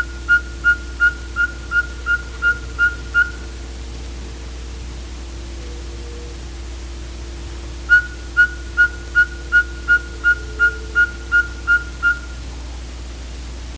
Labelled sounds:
Colima Pygmy Owl (Glaucidium palmarum)
- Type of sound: song